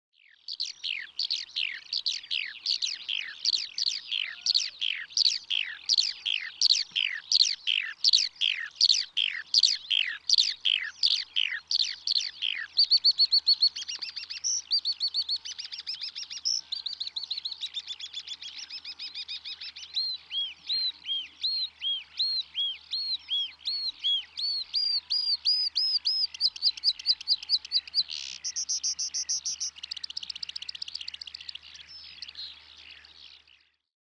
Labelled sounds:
Oriental Skylark (Alauda gulgula)
- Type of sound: song
- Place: Mountains near Chaka, Qinghai, China
- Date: 2019-07-09 10:00